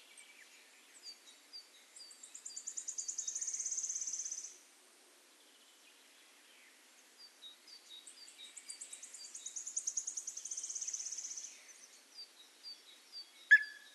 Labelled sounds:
Greater Spotted Eagle (Clanga clanga)
- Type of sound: call